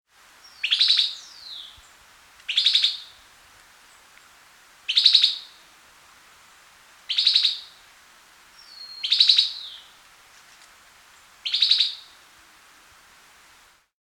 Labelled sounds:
Tyrannine Woodcreeper (Dendrocincla tyrannina)
- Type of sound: call
- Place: R.N. Rio Blanco, Caldas, Colombia
- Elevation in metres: 2600
- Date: 2009-12-30 08:30